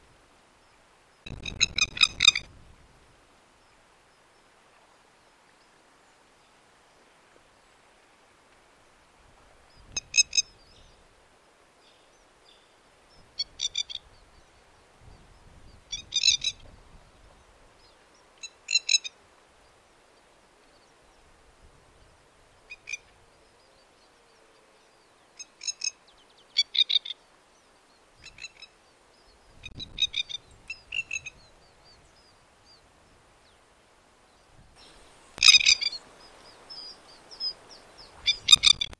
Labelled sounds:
Masked Lapwing (Vanellus miles)
- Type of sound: call
- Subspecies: miles
- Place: Roti Island, Indonesia
- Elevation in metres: 10
- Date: 2015-07-10 09:00